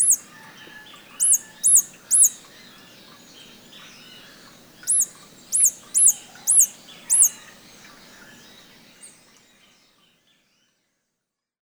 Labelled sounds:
Plain-bellied Emerald (Chrysuronia leucogaster)
- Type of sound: canto